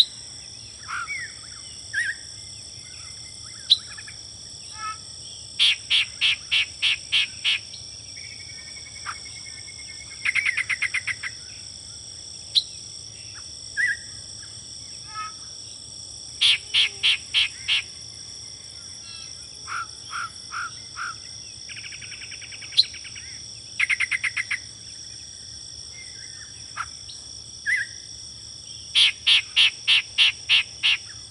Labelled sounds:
Yellow-breasted Chat (Icteria virens)
- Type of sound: song